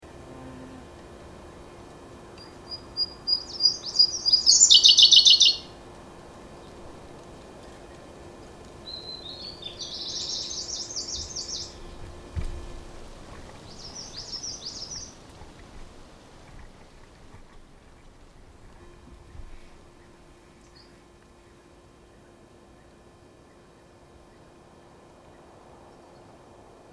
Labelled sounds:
Indian Blue Robin (Larvivora brunnea)
- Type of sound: song
- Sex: male
- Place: Hills west of Shuhe, near Lijiang, Yunnan, China
- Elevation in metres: 2700
- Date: 2012-06-09 07:00